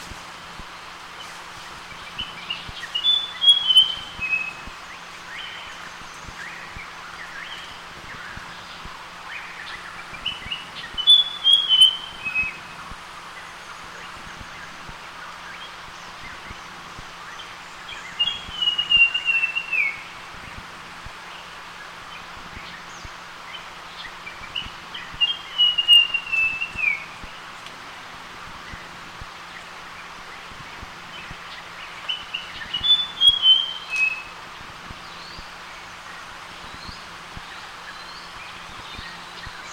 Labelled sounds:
Northern Fantail (Rhipidura rufiventris)